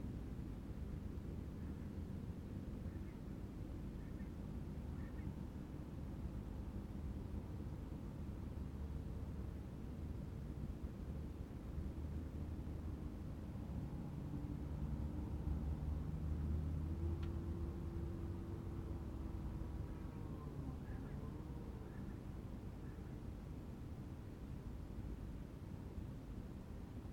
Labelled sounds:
Common Quail (Coturnix coturnix)
- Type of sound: nocturnal flight call
- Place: Great Britain Sheffield, South Yorkshire, England, United Kingdom
- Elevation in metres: 60
- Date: 2020-05-25 01:51
- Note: Audiomoth recording. High pass filter